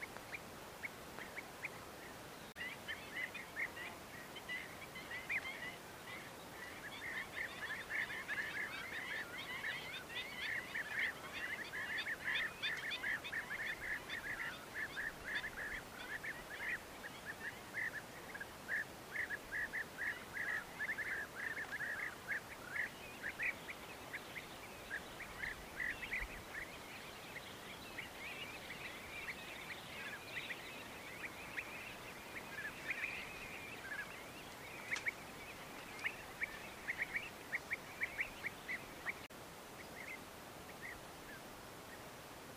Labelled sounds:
European Bee-eater (Merops apiaster)